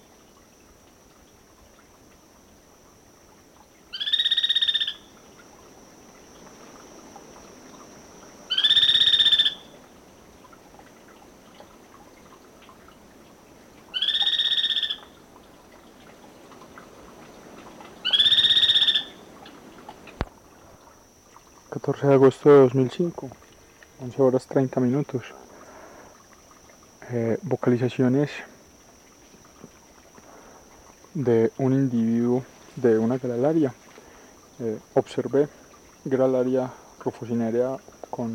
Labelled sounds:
Spillmann's Tapaculo (Scytalopus spillmanni)
- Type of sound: song